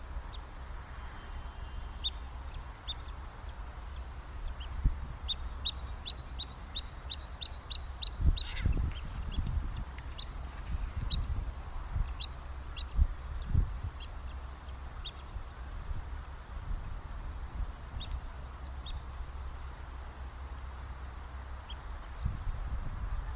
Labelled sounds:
Black-winged Stilt (Himantopus himantopus)
- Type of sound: call
- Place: Paul de Lagos, Lagos, Faro, Portugal
- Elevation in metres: 30
- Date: 2022-08-18 13:05